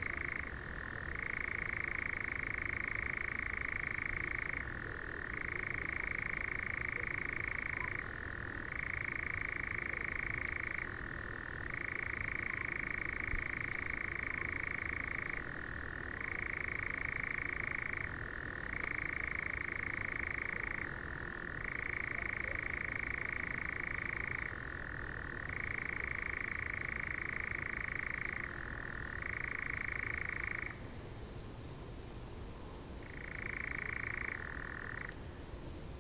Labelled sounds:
European Nightjar (Caprimulgus europaeus)
- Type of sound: song